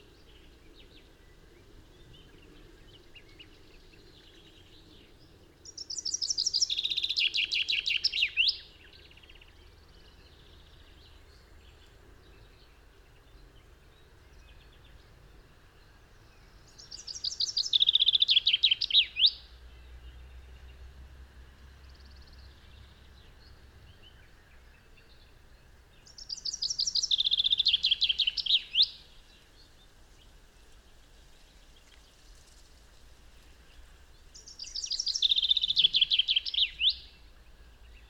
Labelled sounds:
Common Chaffinch (Fringilla coelebs)
- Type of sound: song